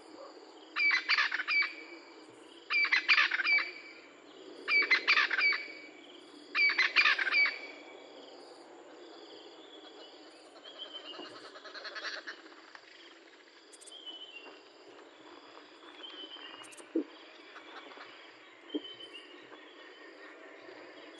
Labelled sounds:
Crested Francolin (Ortygornis sephaena)
- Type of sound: song